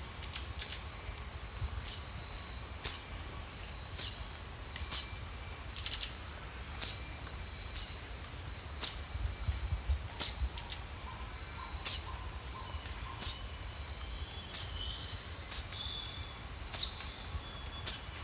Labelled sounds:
Scarlet-and-white Tanager (Chrysothlypis salmoni)
- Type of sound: duet